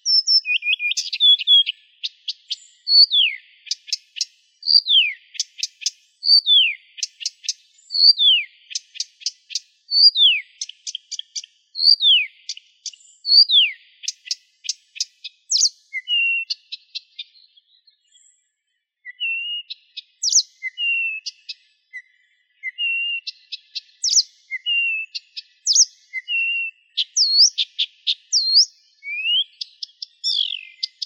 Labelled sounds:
Blyth's Reed Warbler (Acrocephalus dumetorum)
- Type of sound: song